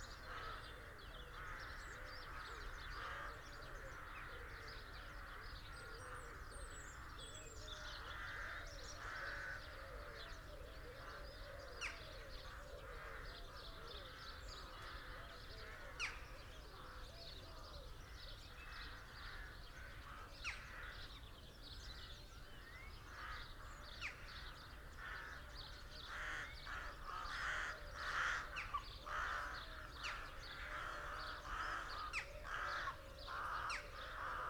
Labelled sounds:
Rook (Corvus frugilegus)